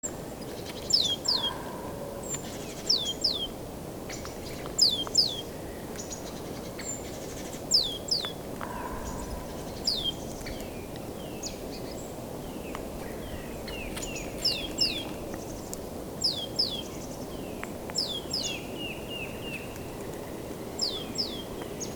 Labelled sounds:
Great Tit (Parus major)
- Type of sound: call, imitation, song
- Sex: male
- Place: Cheboksary, gorod Cheboksary, Республика Чувашская - Чувашия, Russian Federation
- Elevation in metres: 190
- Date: 2015-03-07 09:00